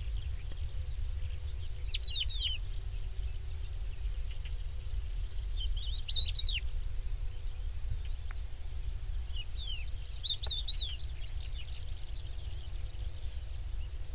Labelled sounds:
Crested Lark (Galerida cristata)